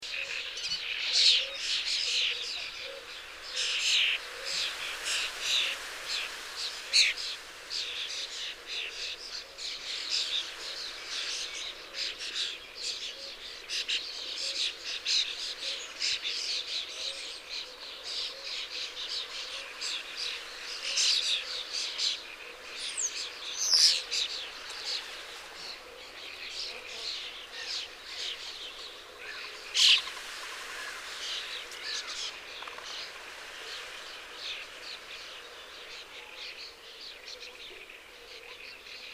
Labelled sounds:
Common Starling (Sturnus vulgaris)
- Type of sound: sound of wings
- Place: Meadows near John village (łąki koło Janówka) II, Poland
- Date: 2012-05-28 20:38
- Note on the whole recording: sound of wings and call of 8-10 thous. birds flying by to night roosting placecall of 8-10 thous. birds flying by to night roosting place